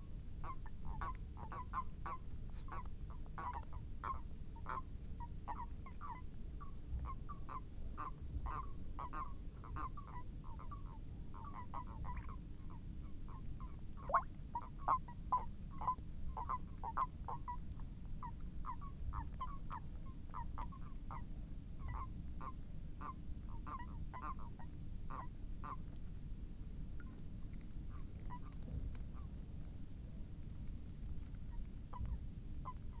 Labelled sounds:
Common Toad (Bufo bufo)
- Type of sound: advertisement call